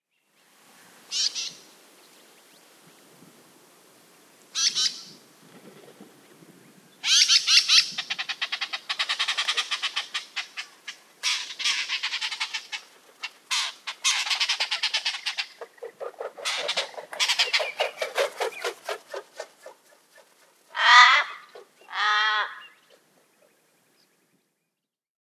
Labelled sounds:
Black-faced Woodswallow (Artamus cinereus)
- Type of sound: call
- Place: Tibooburra, New South Wales, Australia
- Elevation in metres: 170
- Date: 2016-09-06 08:00
- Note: Agitated calls due to nearby Australian Raven (Corvus coronoides)